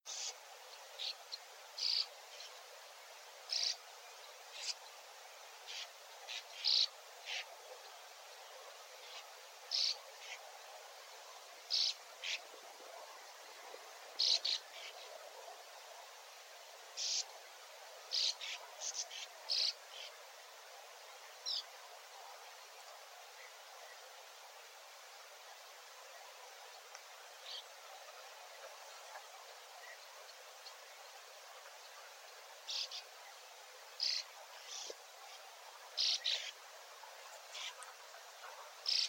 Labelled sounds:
Sand Martin (Riparia riparia)
- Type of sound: alarm call, call, flight call
- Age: adult
- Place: Jaruge, Općina Sikirevci, Brodsko-posavska županija, Croatia
- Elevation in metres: 80
- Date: 2021-08-07 19:00
- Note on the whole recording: around 20 birds on a small colony flying around